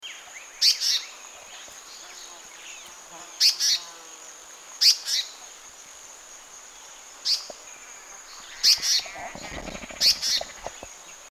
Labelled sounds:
African Paradise Flycatcher (Terpsiphone viridis)
- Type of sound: call
- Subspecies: plumbeiceps
- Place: Liwonde NP southern area, Machinga, Southern Region, Malawi
- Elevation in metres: 480
- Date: 2015-12-06 08:21